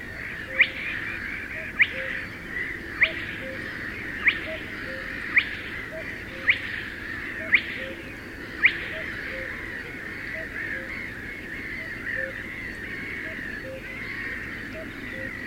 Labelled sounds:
Spotted Crake (Porzana porzana)
- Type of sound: song